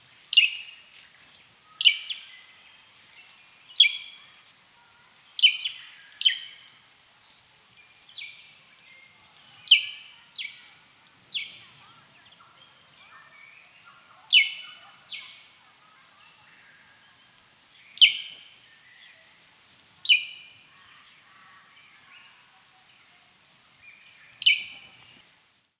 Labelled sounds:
Crescent Honeyeater (Phylidonyris pyrrhopterus)
- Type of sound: call
- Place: Waterworks Reserve, Tasmania, Australia
- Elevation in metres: 150
- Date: 2017-08-21 10:45
- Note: Single note calls. Louder calls made by a male. Female also present. Quieter answering calls were made by an unseen bird